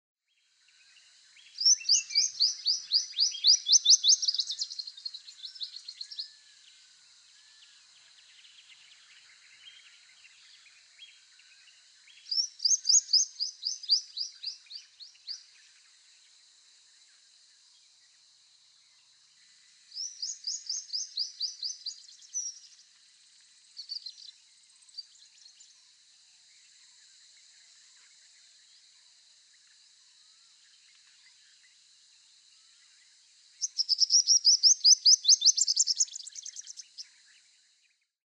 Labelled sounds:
Purple Sunbird (Cinnyris asiaticus)
- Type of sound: song
- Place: Udawalawa area, Sri Lanka
- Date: 2016-03-29 6:00